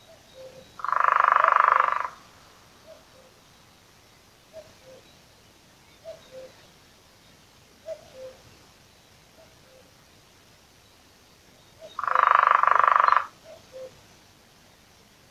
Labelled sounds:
Lesser Spotted Woodpecker (Dryobates minor)
- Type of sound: drumming